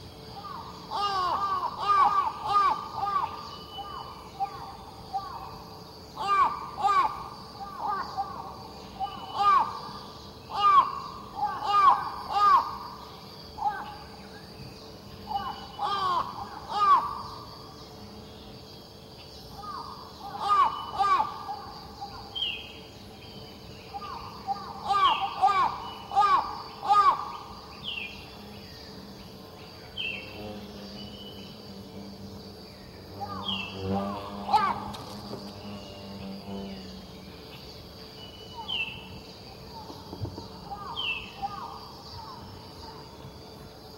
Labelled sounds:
Brown-headed Crow (Corvus fuscicapillus)
- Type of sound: song